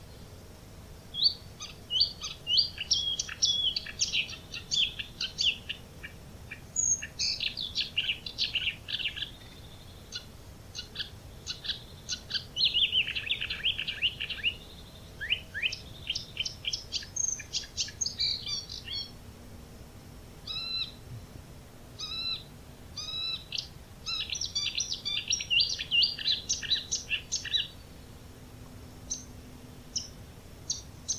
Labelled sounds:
Marsh Warbler (Acrocephalus palustris)
- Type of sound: song